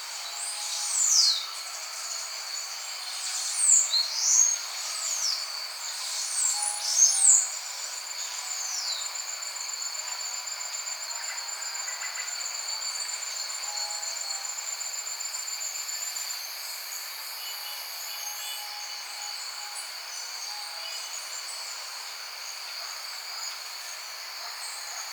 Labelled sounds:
Bananaquit (Coereba flaveola)
- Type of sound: song